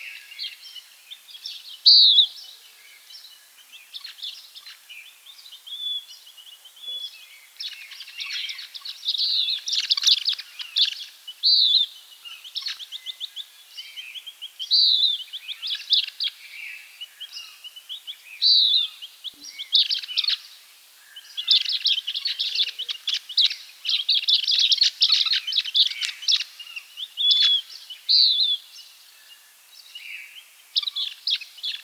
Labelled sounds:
Western Wood Pewee (Contopus sordidulus)